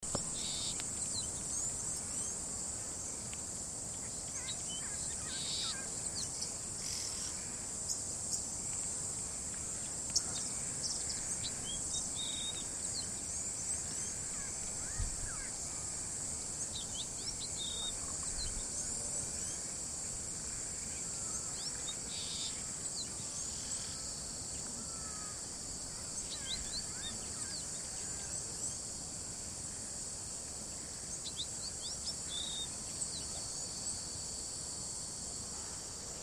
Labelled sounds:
Blue Waxbill (Uraeginthus angolensis)
- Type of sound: song
- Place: Hwange, Matabeleland North, Zimbabwe
- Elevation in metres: 950
- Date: 2014-11-16 17:30